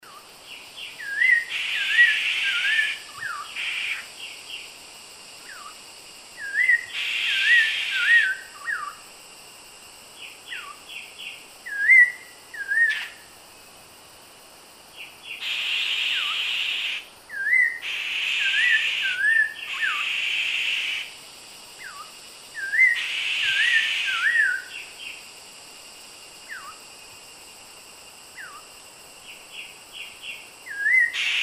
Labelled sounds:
Chestnut-hooded Laughingthrush (Pterorhinus treacheri)
- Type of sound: song
- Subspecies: treacheri
- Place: Mount Kinabalu, Sabah, Borneo, Malaysia
- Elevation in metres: 3600
- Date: 2008-07-04